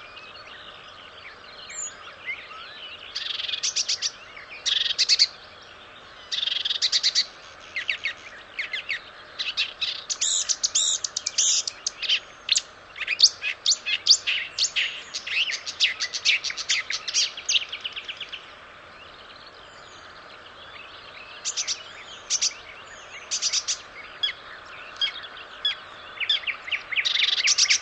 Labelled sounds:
Marsh Warbler (Acrocephalus palustris)
- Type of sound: song